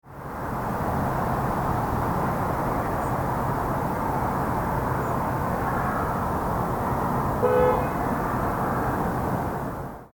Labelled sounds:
European Robin (Erithacus rubecula)
- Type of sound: nocturnal flight call
- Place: Pihlajamäki, Helsinki, Uusimaa, Finland
- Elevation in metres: 40
- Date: 2019-10-20 03:01